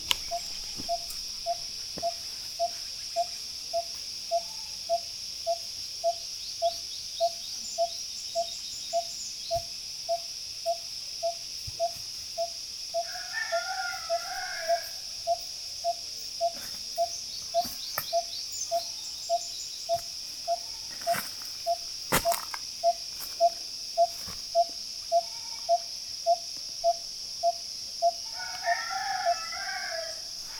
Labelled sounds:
Coppersmith Barbet (Psilopogon haemacephalus)
- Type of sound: call
- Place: Nug As Alcoy Cebu, Philippines
- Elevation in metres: 150
- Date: 2018-06-01 11:30